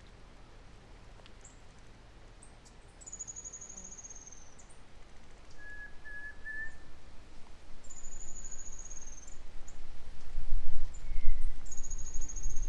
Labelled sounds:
Rufous-faced Antpitta (Grallaria erythrotis)
- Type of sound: song